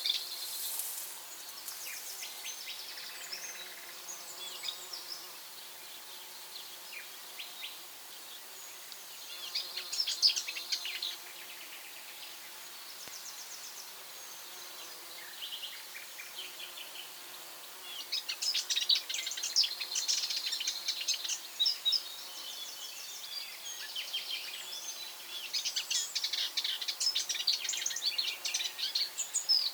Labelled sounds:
Eastern Subalpine Warbler (Curruca cantillans)
- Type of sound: subsong